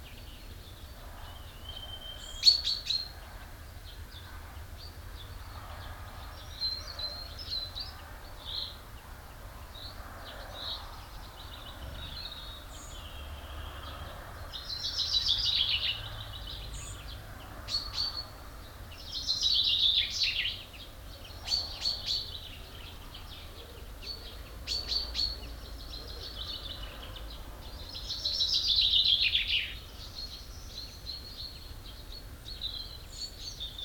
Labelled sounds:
Common Chaffinch (Fringilla coelebs)